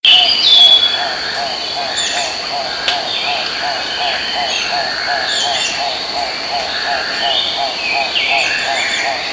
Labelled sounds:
Livingstone's Turaco (Tauraco livingstonii)
- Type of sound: call
- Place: Nyumbanitu, Udzungwa Mts, Iringa Region, Tanzania
- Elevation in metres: 1720
- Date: 1992-03-24 06:20
- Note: Begins very abrupt and ends very abrupt - seems to have the fastest song/call sequence of the "green turacos" The taxon in the Udzungwas have puzzled me for a number of years – but maybe it is just straight forward and simple – thanks to an eye-opener of a book by Chittenden et al. (2012). Which subspecies is it then? Well according to good old and thorough Mackworth-Praed&Grant (African handbook of birds - series) it is T. l. cabanisi across (east-west) Tanzania and in coastal area from Pangani (Tanzania) to the Zambezi River it is reichenowi – contra Chittenden et al. (op.cit.). The taxon in the Ndundulu of southern Tz are much bluer on wing, tail and back – looking rather like Schalow’s Turaco (T. schalowi). This in contrast to IOC (world species list) how mention reichenowi as being the one in the highlands of Tanzania. There is surely something here that needs to be sorted out. The fine recordings from Zambia clearly point out that that the taxon in the Ndundulu is more related to, voice wise, livingstonii. But for the moment I’ll leave out the subspecies name